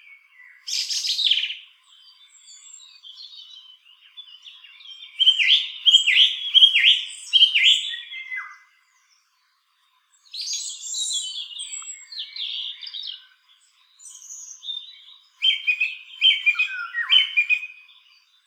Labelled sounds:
Song Thrush (Turdus philomelos)
- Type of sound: song